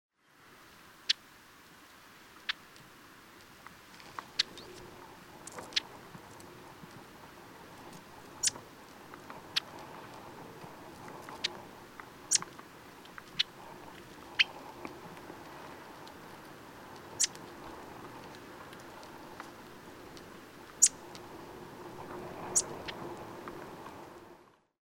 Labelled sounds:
Yellow-spotted Bush Sparrow (Gymnoris pyrgita)
- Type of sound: call
- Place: Awash National Park, Ethiopia
- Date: 2015-12-05 12:00